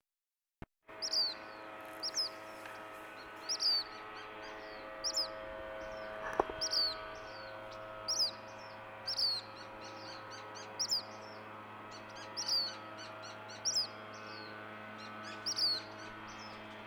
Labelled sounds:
Black Phoebe (Sayornis nigricans)
- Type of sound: song
- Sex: male
- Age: adult
- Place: Agua Caliente Park, Tucson, Pima, Arizona, United States
- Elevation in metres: 850
- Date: 2022-01-02 11:30
- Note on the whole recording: Manmade lake with numerous palm trees huge and planted closely together creating an oasis in the middle of desert scrub. The BLPH interacted with another BLPH. Not sure if both are males quarreling over territory